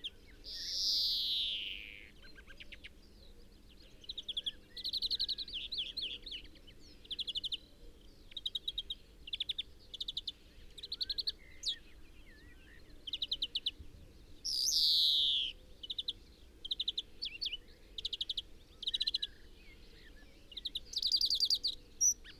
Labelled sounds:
European Greenfinch (Chloris chloris)